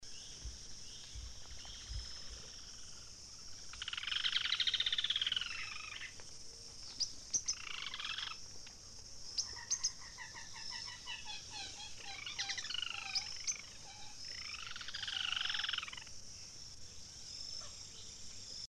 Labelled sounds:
Yellow-chinned Spinetail (Certhiaxis cinnamomeus)
- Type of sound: duet, song
- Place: Reserva Ecológica de Guapiaçu, RJ, Brazil
- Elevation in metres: 30
- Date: 2006-10-16 09:30
- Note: probably near a nest